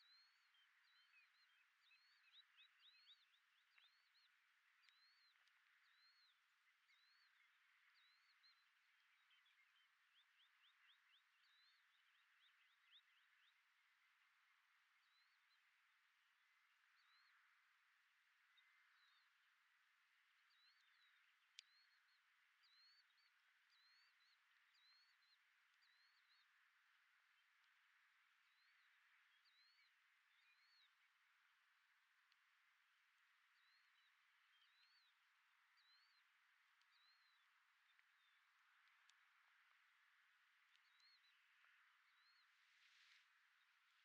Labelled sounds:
Piping Plover (Charadrius melodus)